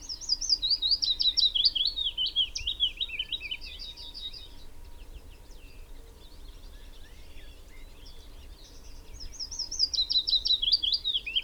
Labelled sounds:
Willow Warbler (Phylloscopus trochilus)
- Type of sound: song